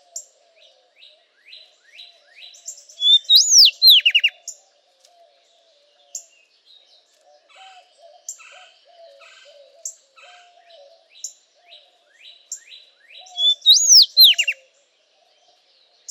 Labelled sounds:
Happy Wren (Pheugopedius felix)
- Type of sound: song